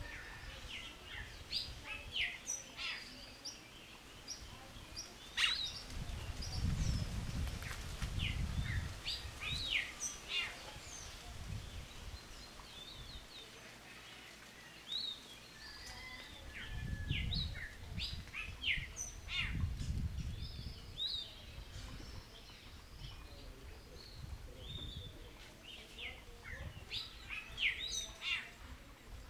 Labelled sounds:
Olivaceous Saltator (Saltator olivascens)
- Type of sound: song
- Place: Comunidad Mapoy, Tame, Arauca, Colombia
- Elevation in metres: 198
- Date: 2015-04-03 16:25
- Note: ID accurancy: 100%. Habitat: Pasture with dispersed trees. Distance to mic: 15 m. Tascam DR-100MKII, Sennheiser ME66. Reference: 150403_2317B